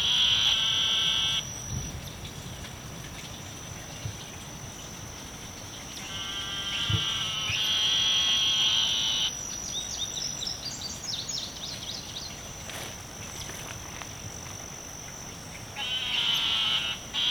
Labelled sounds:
Eastern Narrow-mouthed Toad (Gastrophryne carolinensis)
- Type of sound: advertisement call